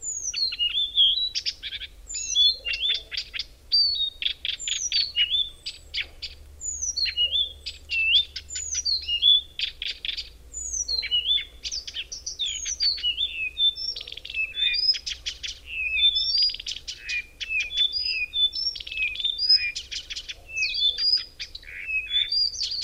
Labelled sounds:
Blyth's Reed Warbler (Acrocephalus dumetorum)